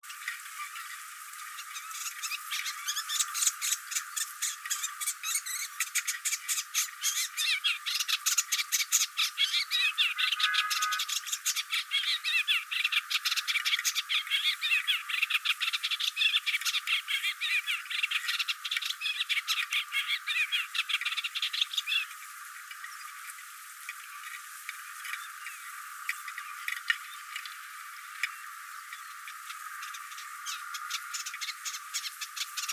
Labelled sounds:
Eastern Olivaceous Warbler (Iduna pallida)
- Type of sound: song
- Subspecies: elaeica
- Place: Kitab, Kitab District, Kashkadarya Province, Uzbekistan
- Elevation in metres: 650
- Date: 2014-05-10 17:30